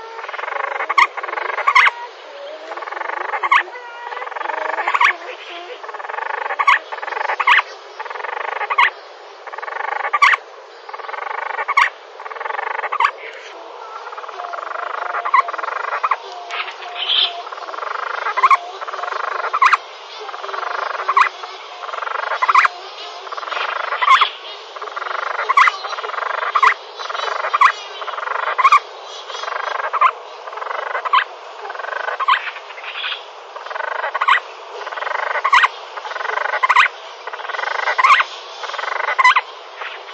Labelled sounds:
Band-rumped Storm Petrel (Hydrobates castro)
- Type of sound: song